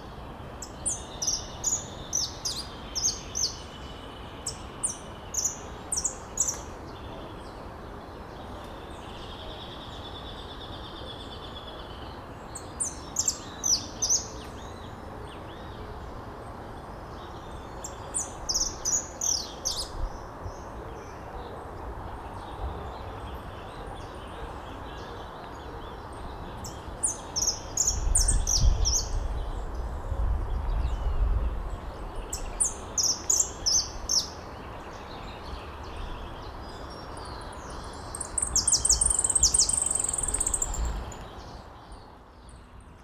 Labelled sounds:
Saffron Finch (Sicalis flaveola)
- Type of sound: song